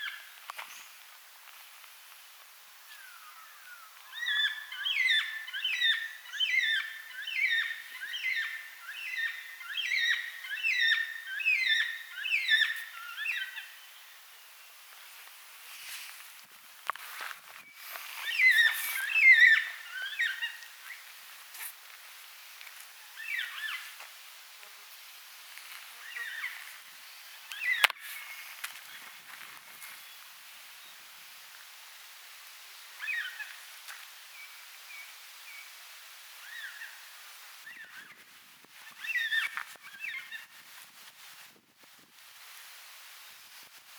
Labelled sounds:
Baudin's Black Cockatoo (Zanda baudinii)
- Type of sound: call